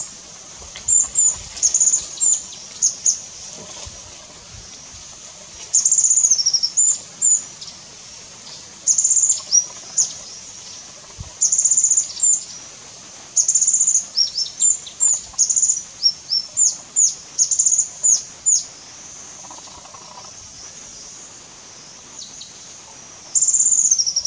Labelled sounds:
Black-throated Sunbird (Aethopyga saturata)
- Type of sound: song
- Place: Mae Phoe Bird Trail, Doi Angkhang, Chiang Mai Province, Thailand
- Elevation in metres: 1500
- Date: 2017-03-24 11:00
- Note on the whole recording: Singing male. Converted to mp3 from a video recording made with a Nikon CoolPix P900